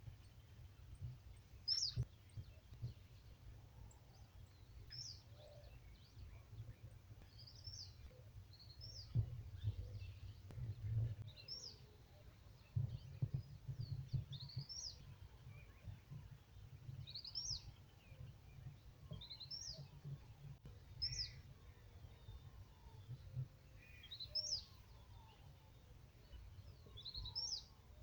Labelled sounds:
Southern Scrub Flycatcher (Sublegatus modestus)
- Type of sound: song
- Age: adult
- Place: Federal, Entre Ríos, Argentina
- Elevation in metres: 60
- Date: 2019-10-05 18:30